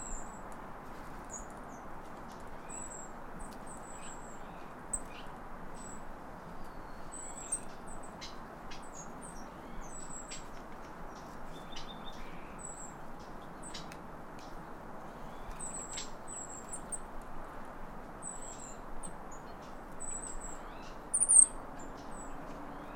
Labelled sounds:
Golden-crowned Kinglet (Regulus satrapa)
- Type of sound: call